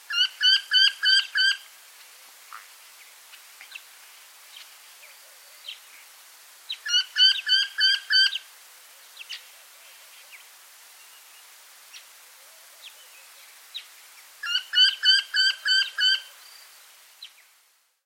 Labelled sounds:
Red-throated Wryneck (Jynx ruficollis)